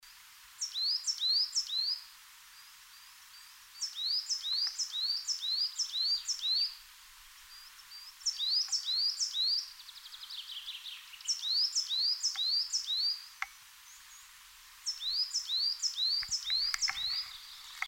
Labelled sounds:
Coal Tit (Periparus ater)
- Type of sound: song
- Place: Bavaria (near Garmisch-Partenkirchen), Oberbayern, Bayern, Germany
- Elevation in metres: 800
- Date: 2017-03-06 13:00